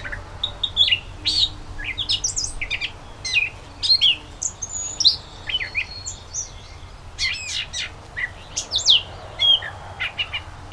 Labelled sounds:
Grey Catbird (Dumetella carolinensis)
- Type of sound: song